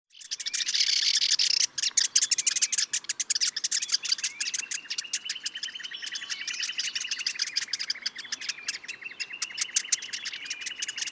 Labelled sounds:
Buff-bellied Warbler (Phyllolais pulchella)
- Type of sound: call
- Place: Engikaret Lark plains woodland edge, Arusha, Tanzania
- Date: 2019-10-30 11:30